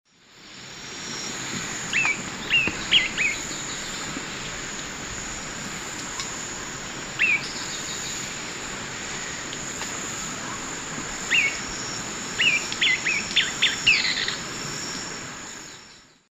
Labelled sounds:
Lesser Wagtail-Tyrant (Stigmatura napensis)
- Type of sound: call, song
- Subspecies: napensis
- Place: Orellana: river island at Añangu, Ecuador
- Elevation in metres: 220